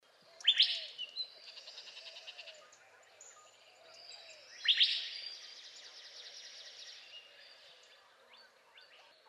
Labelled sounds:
Curve-billed Thrasher (Toxostoma curvirostre)
- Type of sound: call
- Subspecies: maculatum
- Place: Arroyo Uvalama, Álamos, Sonora, Mexico
- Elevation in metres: 400
- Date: 2018-05-10 05:41